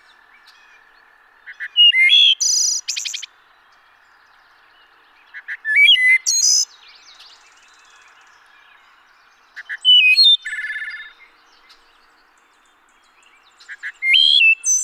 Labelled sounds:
Wood Thrush (Hylocichla mustelina)
- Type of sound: song